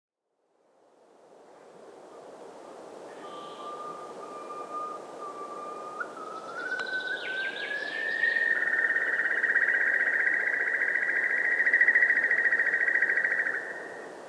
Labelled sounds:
Eurasian Whimbrel (Numenius phaeopus)
- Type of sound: song
- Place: Älvdalen Municipality, Dalarna County, Sweden
- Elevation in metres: 700
- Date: 2022-05-30 04:00